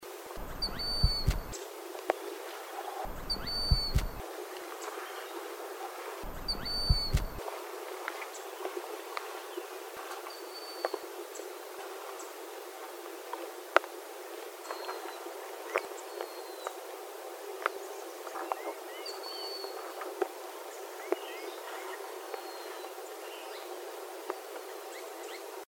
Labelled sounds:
Broad-winged Hawk (Buteo platypterus)
- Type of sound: call
- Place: Colombia Guayabetal (Monterredondo), Colombia
- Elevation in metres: 1500
- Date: 2008-01-19 08:00